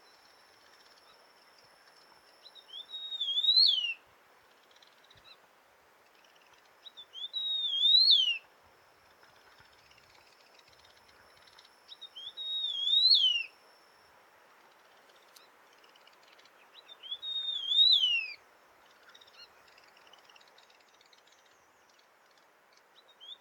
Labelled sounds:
Sunda Bush Warbler (Horornis vulcanius)